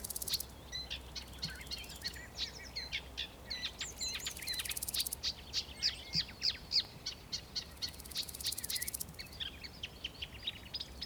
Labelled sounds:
African Reed Warbler (Acrocephalus baeticatus)
- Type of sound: song
- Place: Área Metropolitalitana y Corredor del Henares (near Madrid), Madrid, Community of Madrid, Spain
- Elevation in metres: 600
- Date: 2014-05-05 12:00